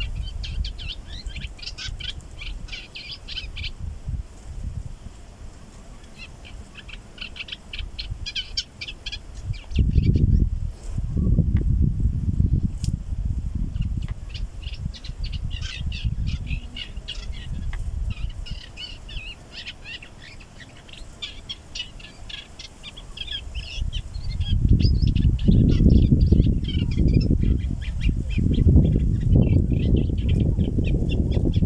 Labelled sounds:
Eurasian Reed Warbler (Acrocephalus scirpaceus)